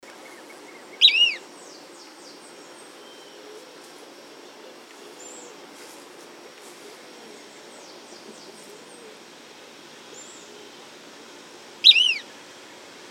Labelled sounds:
Small-billed Elaenia (Elaenia parvirostris)
- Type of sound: song
- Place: Londrina State University (near Londrina), Londrina, Parana, Brazil
- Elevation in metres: 600
- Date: 2014-10-10 08:59